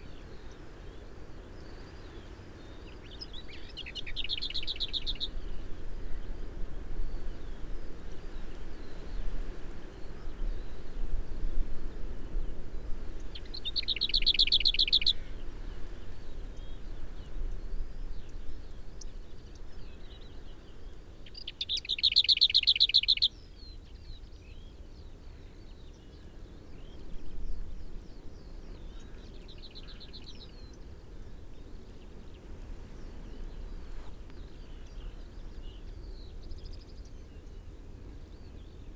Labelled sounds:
Lesser Whitethroat (Curruca curruca)
- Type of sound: song